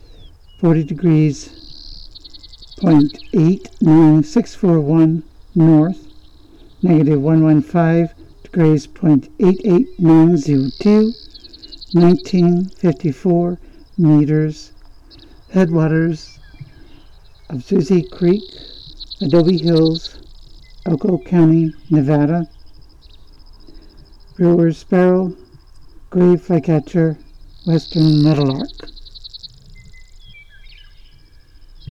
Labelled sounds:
Brewer's Sparrow (Spizella breweri)
- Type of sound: song